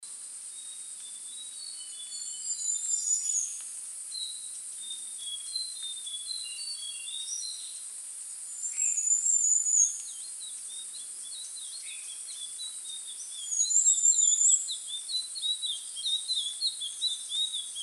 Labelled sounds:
Sunda Warbler (Phylloscopus grammiceps)
- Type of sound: song
- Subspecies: grammiceps
- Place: Mt Ijen access road, Kabupaten Banyuwangi, Jawa Timur, Indonesia
- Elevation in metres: 1500
- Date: 2019-02-18 16:23